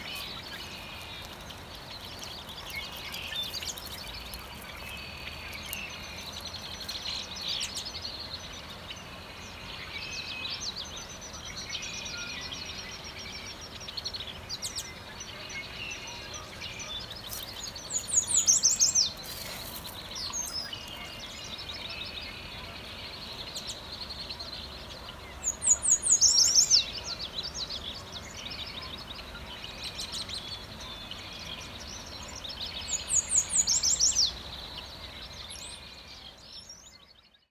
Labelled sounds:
American Yellow Warbler (Setophaga aestiva)
- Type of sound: song